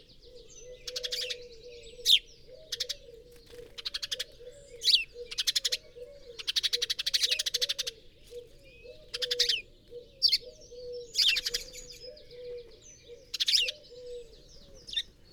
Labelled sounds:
House Sparrow (Passer domesticus)
- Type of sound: call